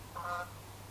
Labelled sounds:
Canada Goose (Branta canadensis)
- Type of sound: flight call
- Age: adult
- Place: Great Britain (near Warminster), Wiltshire, England, United Kingdom
- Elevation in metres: 110
- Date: 2021-02-15 18:00